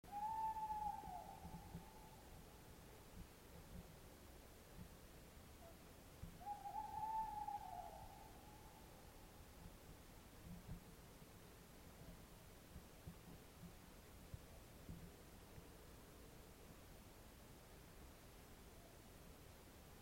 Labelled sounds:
Tawny Owl (Strix aluco)
- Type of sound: song
- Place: Gmina Puck (near Leśniewo), pucki, pomorskie, Poland
- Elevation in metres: 100
- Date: 2017-02-15 18:30